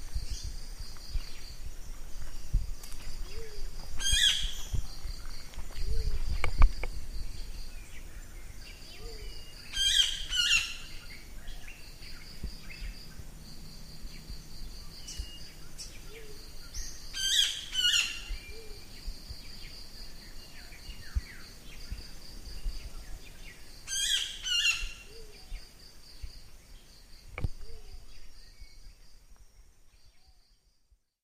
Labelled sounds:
Blue-naped Parrot (Tanygnathus lucionensis)
- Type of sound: call